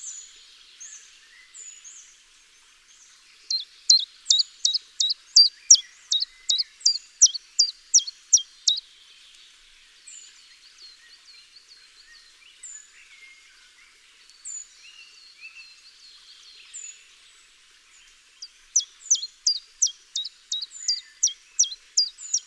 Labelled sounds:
Common Chiffchaff (Phylloscopus collybita)
- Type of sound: song